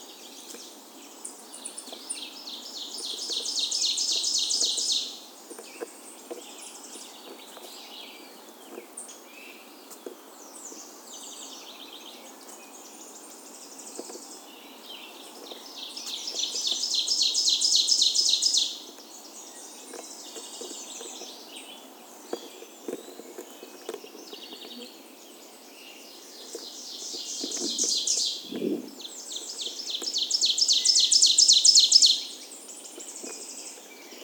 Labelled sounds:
Ovenbird (Seiurus aurocapilla)